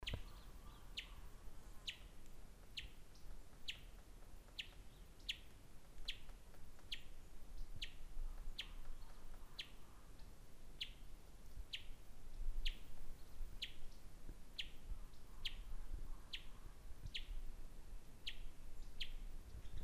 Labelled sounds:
Hepatic Tanager (Piranga hepatica)
- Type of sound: call
- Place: Sawmill Canyon (Huachuca Mountains), Cochise County, Arizona, United States
- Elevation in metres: 1900
- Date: 2017-04-07 08:00